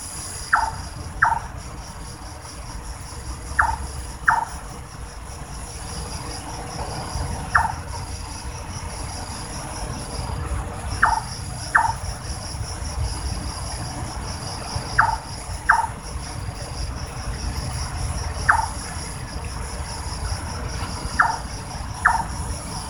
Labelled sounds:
Large-tailed Nightjar (Caprimulgus macrurus)
- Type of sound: call
- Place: Punggol Waterway Park (near Singapore), Singapore
- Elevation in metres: 30
- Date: 2018-08-20 20:01